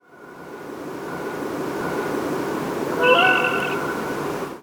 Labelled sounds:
Water Rail (Rallus aquaticus)
- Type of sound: nocturnal flight call
- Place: Nävekvarn, Nyköping Municipality, Södermanlands län, Sweden
- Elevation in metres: 40
- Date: 2021-03-25 20:33